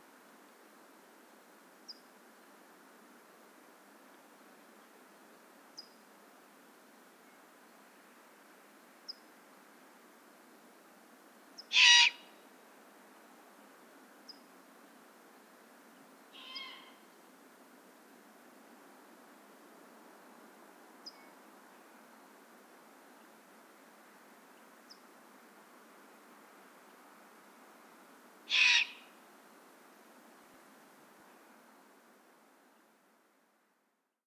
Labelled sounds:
Great Horned Owl (Bubo virginianus)